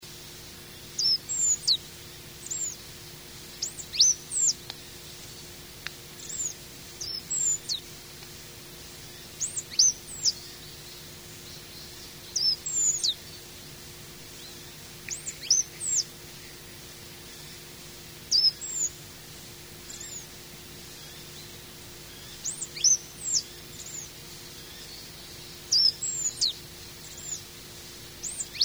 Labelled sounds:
Grey-browed Brushfinch (Arremon assimilis)
- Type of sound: song
- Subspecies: poliophrys
- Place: Huánuco: Carpish Tunnel, Peru
- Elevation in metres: 2760
- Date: 1983-08-04